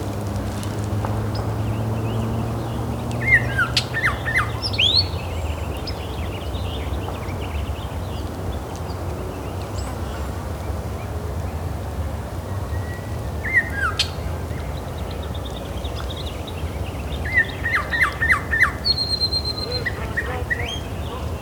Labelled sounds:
Blue Mockingbird (Melanotis caerulescens)
- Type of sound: song